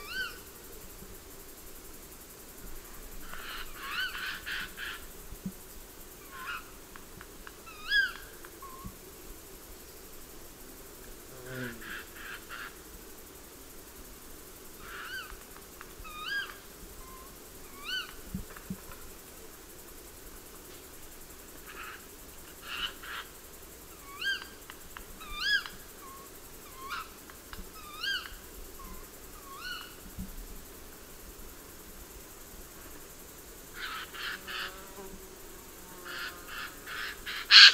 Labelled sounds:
Tawny Owl (Strix aluco)
- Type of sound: call